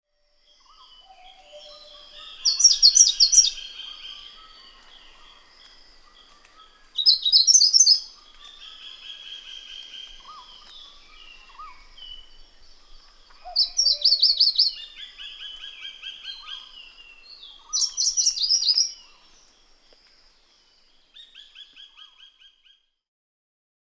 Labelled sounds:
White-spectacled Warbler (Phylloscopus intermedius)
- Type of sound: song
- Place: Mang Den, Vietnam
- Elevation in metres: 1250